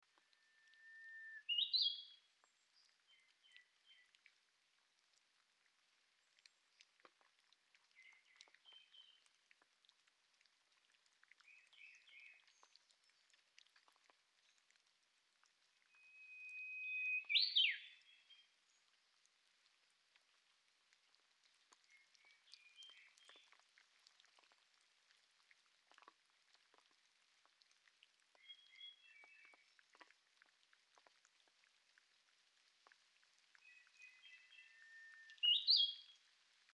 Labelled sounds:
Brown-flanked Bush Warbler (Horornis fortipes)
- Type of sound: song
- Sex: male
- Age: adult
- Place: Haiwan Forest Park, Fengxian, Shanghai, China
- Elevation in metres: 0
- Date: 2023-06-17 09:29